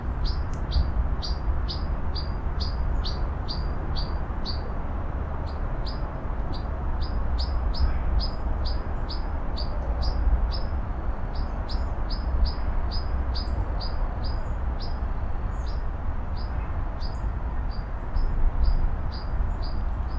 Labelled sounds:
European Pied Flycatcher (Ficedula hypoleuca)
- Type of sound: call
- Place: Biotopo Foci dell'Avisio (near Trento), Autonomous Province of Trento, Trentino-South Tyrol, Italy
- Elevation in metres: 200
- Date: 2022-09-12 12:00